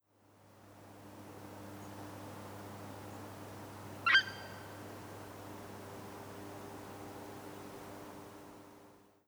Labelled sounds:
Greater White-fronted Goose (Anser albifrons)
- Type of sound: nocturnal flight call
- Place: Tartu, Tartu City, Tartu maakond, Estonia
- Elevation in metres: 70
- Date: 2019-10-03 01:30